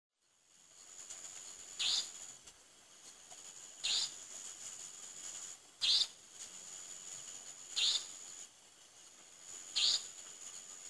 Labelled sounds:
Savanna Nightjar (Caprimulgus affinis)
- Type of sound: call
- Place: Vairamani, Idukki wildlife sanctuary, Kerala, India
- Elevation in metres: 750
- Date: 2014-03-14 18:30
- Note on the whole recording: Two birds called while flying overhead at about 30 ft